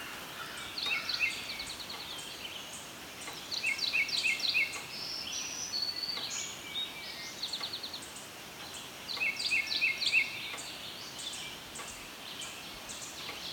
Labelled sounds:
American Crow (Corvus brachyrhynchos)
- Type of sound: call